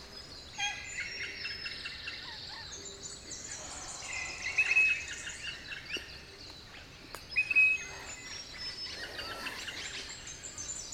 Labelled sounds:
Crimson Rosella (Platycercus elegans)
- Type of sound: call